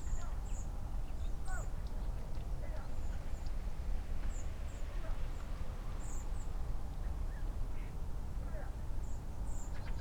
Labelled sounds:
Redwing (Turdus iliacus)